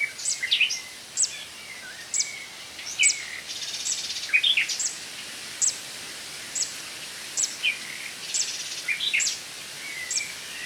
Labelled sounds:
Common Nightingale (Luscinia megarhynchos)
- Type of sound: song